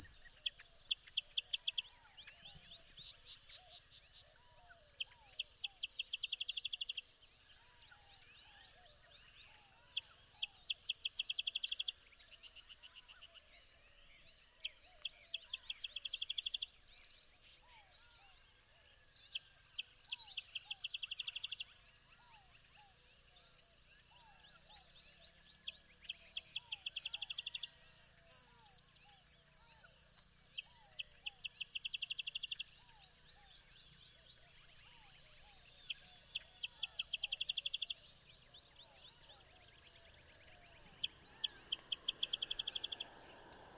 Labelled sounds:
Rufous-winged Sparrow (Peucaea carpalis)
- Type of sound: song
- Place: El Fuerte, Sinaloa, Mexico
- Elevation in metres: 70
- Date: 2019-07-13 06:30